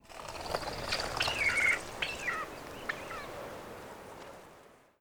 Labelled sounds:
Barbary Partridge (Alectoris barbara)
- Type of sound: alarm call, flight call
- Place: Teboursouk, Beja, Tunisia
- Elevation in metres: 600
- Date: 2016-02-04 17:35